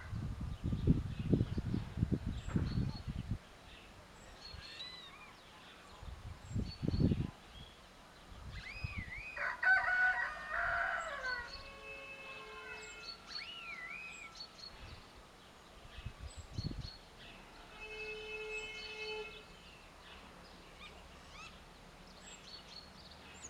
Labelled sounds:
Common Starling (Sturnus vulgaris)
- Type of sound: song